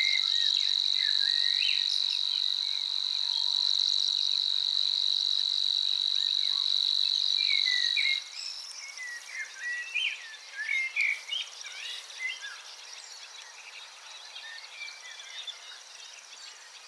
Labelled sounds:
Savi's Warbler (Locustella luscinioides)
- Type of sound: song